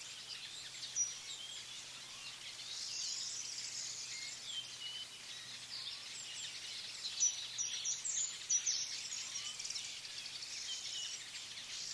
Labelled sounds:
Short-toed Treecreeper (Certhia brachydactyla)